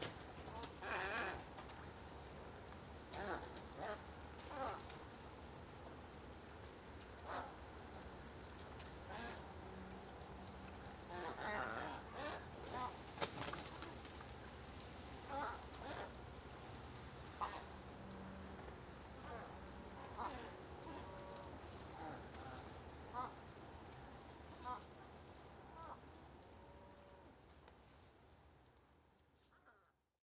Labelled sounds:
Little Egret (Egretta garzetta)
- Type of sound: call